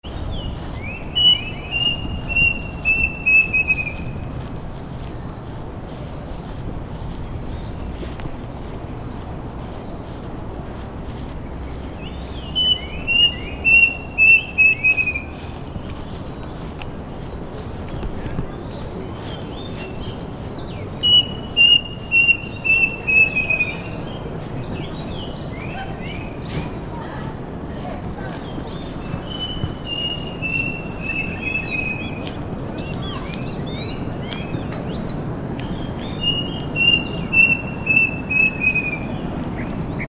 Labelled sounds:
Plaintive Cuckoo (Cacomantis merulinus)
- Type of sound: call
- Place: Pasir Ris Park, Singapore
- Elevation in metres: 10
- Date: 2017-05-12 19:00